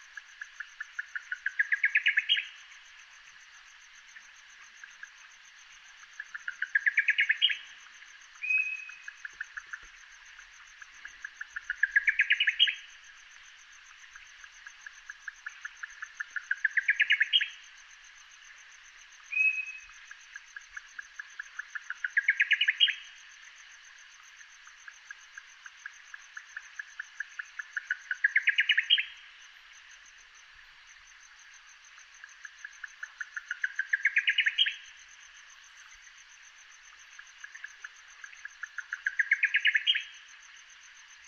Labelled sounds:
Buff-collared Nightjar (Antrostomus ridgwayi)
- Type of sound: song